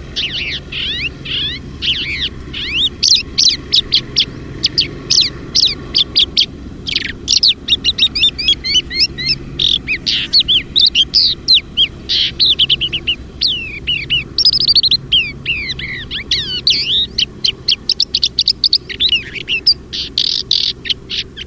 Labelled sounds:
Sykes's Lark (Galerida deva)
- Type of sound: song